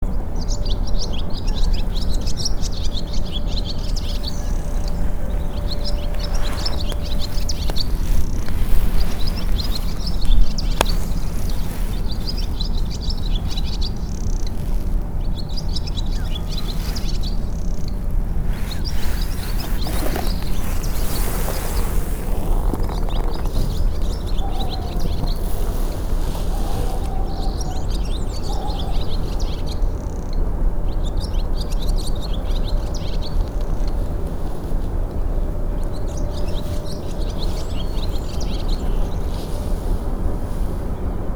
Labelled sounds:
Barn Swallow (Hirundo rustica)
- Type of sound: song
- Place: Sibirtsevo, Chernigovskiy rayon, Primorskiy kray, Russian Federation
- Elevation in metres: 70
- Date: 2015-04-22 07:30